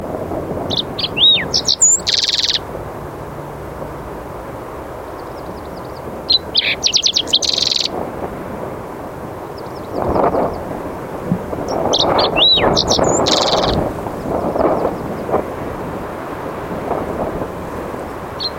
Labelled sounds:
Green-tailed Towhee (Pipilo chlorurus)
- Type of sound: song
- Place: Blue Ridge Road, Los Angeles County, California, United States
- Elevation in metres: 2300
- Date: 2015-04-12 11:05
- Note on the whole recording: Recorded in montane chaparral in moderately windy conditions. Equipment: Olympus LS-10, Sennheiser ME62 microphone, and a Telinga 22 inch dish. Modifications to the file: cropped